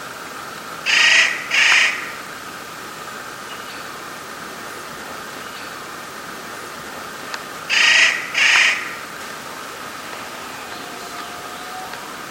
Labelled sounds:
Spotted Nutcracker (Nucifraga caryocatactes)
- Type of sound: call
- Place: Shimla, Himachal Pradesh, India
- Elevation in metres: 2600
- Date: 2014-06-21 15:00